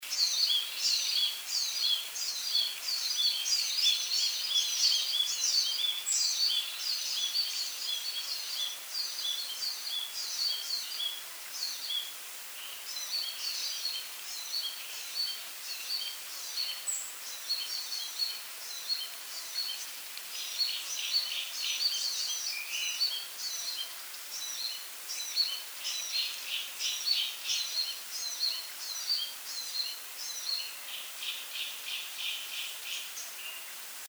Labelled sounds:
Collared Sunbird (Hedydipna collaris)
- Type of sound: call
- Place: Buruuli, Masindi, Western Region, Uganda
- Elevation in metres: 950
- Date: 2015-03-12 15:00
- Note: See XC289287. Habitat: primary evergreen forest